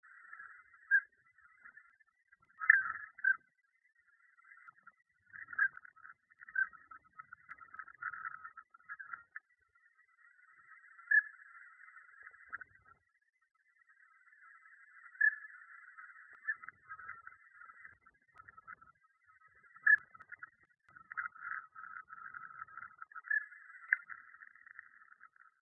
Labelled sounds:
Yellow-billed Pintail (Anas georgica)
- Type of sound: call
- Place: Reserva Biológica do Mato Grande - Arroio Grande, Rio Grande do Sul, Brazil
- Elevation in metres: 0
- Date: 2008-05-17 10:56
- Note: Wind noise filtered